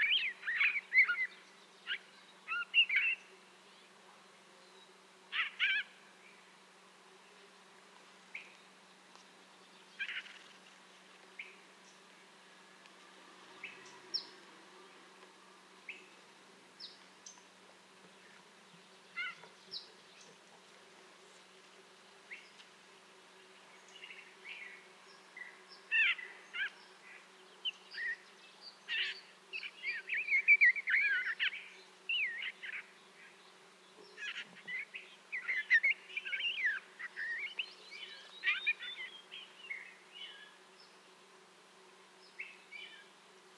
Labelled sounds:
Scott's Oriole (Icterus parisorum)
- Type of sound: subsong